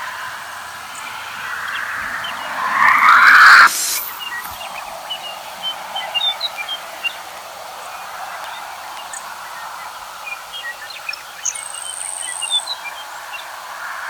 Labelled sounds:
Grasshopper Sparrow (Ammodramus savannarum)